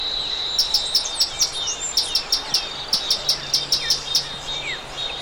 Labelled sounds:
Maracaibo Tody-Flycatcher (Todirostrum viridanum)
- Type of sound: call
- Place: Posada Puente de Piedra, Falcon, Venezuela
- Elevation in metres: 0
- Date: 1997-07-05 09:00
- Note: ID certainty 100%. (Archiv. tape 60 side B track 14 seq. A)